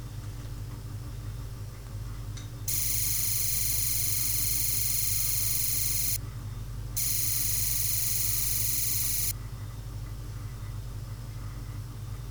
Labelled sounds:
Ferdinand's Bush-cricket (Rhacocleis ferdinandi)
- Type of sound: calling song
- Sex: male
- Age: adult
- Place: Aitolia-Akarnania (Central Greece), near Plakoti (21° 9' E, 39° 0' N), coll. K.-G. Heller, M. Heller, M. Volleth, location: loc_HEL03021, Greece
- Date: 2003-08-14
- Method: studio recording
- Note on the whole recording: original filename: PTFE0303.wav